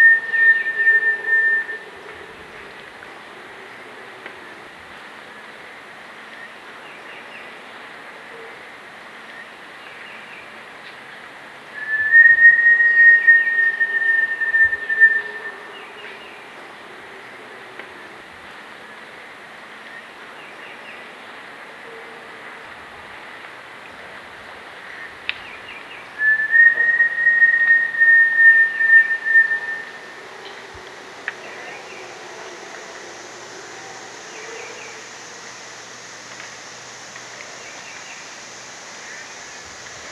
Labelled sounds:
Streak-chested Antpitta (Hylopezus perspicillatus)
- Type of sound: song